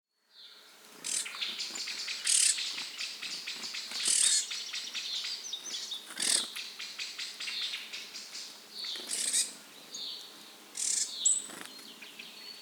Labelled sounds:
Coal Tit (Periparus ater)
- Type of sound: call
- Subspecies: phaeonotus
- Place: Darkesh, Maneh Va Samalqan, North Khorasan Province, Iran
- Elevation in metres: 1600
- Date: 2022-04-29 19:05